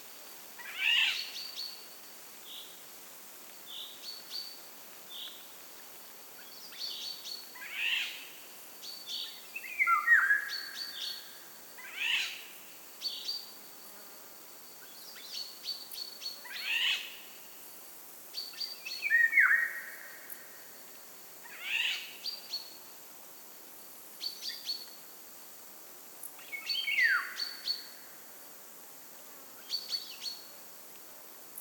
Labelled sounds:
Eurasian Golden Oriole (Oriolus oriolus)